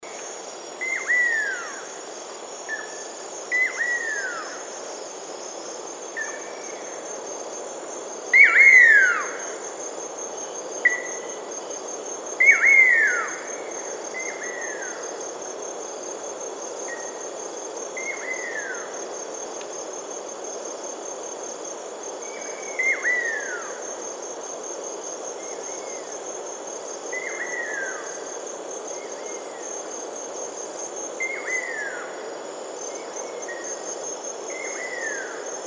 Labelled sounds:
Great Eared Nightjar (Lyncornis macrotis)
- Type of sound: flight call
- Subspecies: cerviniceps
- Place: Cát Tiên National Park, Tân Phú, Dong Nai, Vietnam
- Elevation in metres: 140
- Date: 2014-03-13 18:39